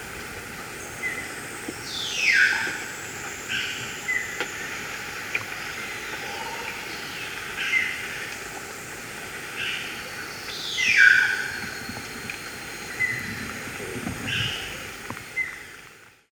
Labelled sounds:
Casqued Oropendola (Cacicus oseryi)
- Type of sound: call